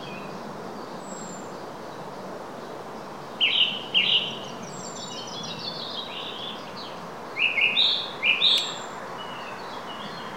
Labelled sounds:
Song Thrush (Turdus philomelos)
- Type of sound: song